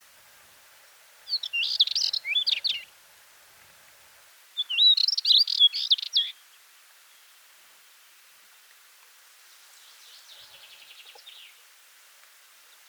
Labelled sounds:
Spectacled Warbler (Curruca conspicillata)
- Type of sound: song
- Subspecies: conspicillata
- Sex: male
- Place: Baden-Württemberg (near Feldberg (Schwarzwald)), Freiburg, Baden-Württemberg, Germany
- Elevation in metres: 1400
- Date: 2017-06-08 08:30
- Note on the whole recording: same bird as in XC374979, extra-range record of a singing male, this long recording made from c. 20 m distance